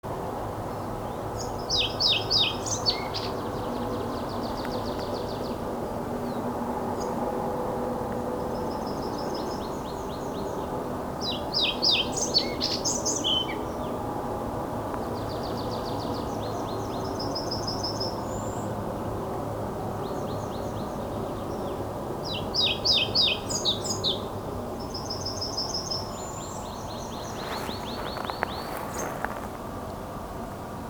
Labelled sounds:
European Pied Flycatcher (Ficedula hypoleuca)
- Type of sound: song
- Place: Beloretskiy rayon, Respublika Bashkortostan, Russian Federation
- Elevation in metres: 550
- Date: 2016-05-07 05:30